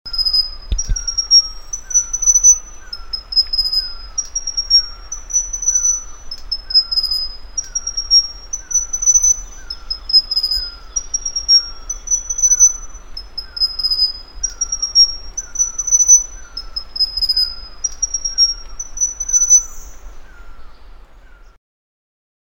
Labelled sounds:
Spotted Elachura (Elachura formosa)
- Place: Shemgang, Bhutan
- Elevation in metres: 1000
- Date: 2010-01-05